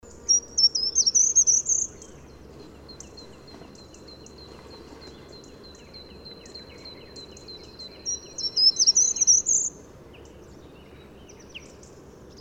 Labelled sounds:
Short-toed Treecreeper (Certhia brachydactyla)
- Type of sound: song
- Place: Torrent del Castell, PN.Montserrat, Spain
- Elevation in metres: 440
- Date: 2015-03-10 11:44